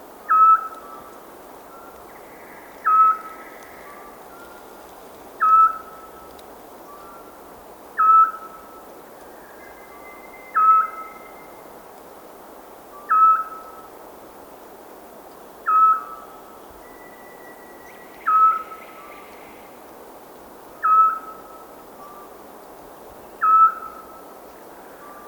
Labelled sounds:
Eurasian Scops Owl (Otus scops)
- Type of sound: song
- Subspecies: pulchellus
- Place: Wostok, Kazakhstan
- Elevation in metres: 700
- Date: 2011-05-16 21:45